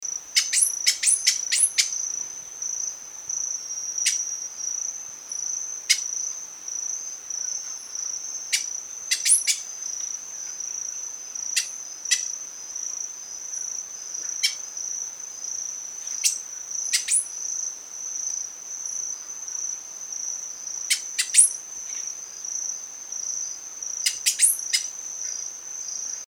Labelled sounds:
Pirre Bush Tanager (Chlorospingus inornatus)
- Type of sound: call
- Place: Cerro Pirre (ridge), Panama
- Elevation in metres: 1100
- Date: 2016-12-14